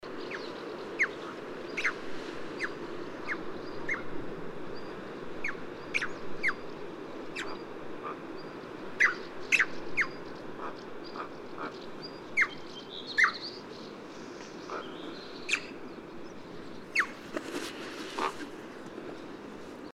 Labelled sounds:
Red-billed Chough (Pyrrhocorax pyrrhocorax)
- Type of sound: call
- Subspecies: centralis
- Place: near Uliastai, Mongolia
- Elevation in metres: 2560
- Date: 2013-05-29 07:02
- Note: attacking Corvus corax near nest